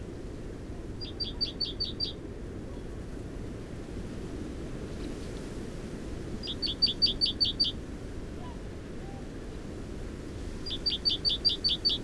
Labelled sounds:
Great Tit (Parus major)
- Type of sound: call